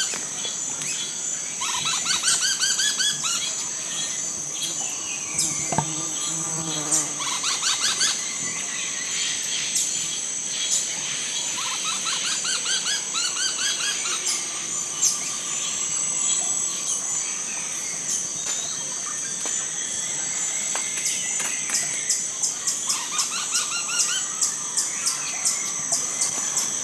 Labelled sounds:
Lemon-spectacled Tanager (Chlorothraupis olivacea)
- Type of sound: song